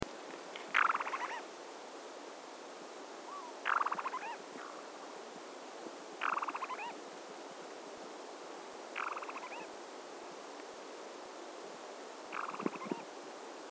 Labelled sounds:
Black-bellied Sandgrouse (Pterocles orientalis)
- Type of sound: call, flight call
- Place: Parque Natural Jandía (near Pájara), Las Palmas, Canary Islands, Spain
- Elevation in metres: 70
- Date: 2012-02-23 10:04
- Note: Highpass 300Hz, volume up